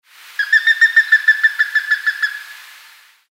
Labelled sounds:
Plumbeous Ibis (Theristicus caerulescens)
- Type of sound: call
- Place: Fazenda das Araras, Ruta Transpantaneira, Pocone, Mato Grosso, Brazil
- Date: 1992-02-21